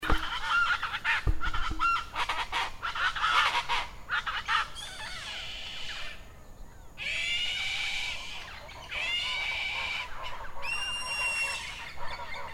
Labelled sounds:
Rufous-vented Chachalaca (Ortalis ruficauda)
- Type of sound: song
- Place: El Remanso, vereda Iquía (Tauramena, Casanare), Colombia
- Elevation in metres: 255
- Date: 2015-05-09